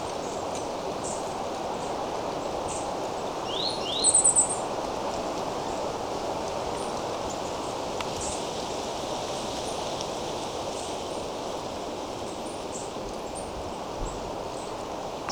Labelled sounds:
Coal Tit (Periparus ater)
- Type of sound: song